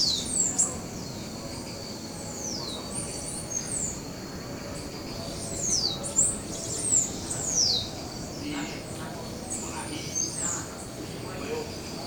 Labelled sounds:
Bananaquit (Coereba flaveola)
- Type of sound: song